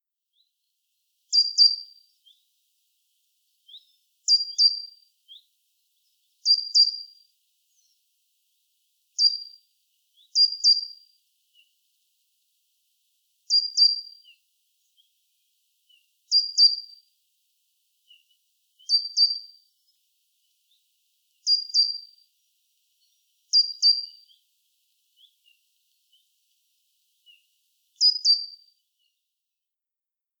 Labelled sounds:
Short-toed Treecreeper (Certhia brachydactyla)
- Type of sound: call
- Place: Essen-Werden, Ruhrgebiet, Nordrhein-Westfalen, Germany
- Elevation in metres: 90
- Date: 2016-04-24 17:53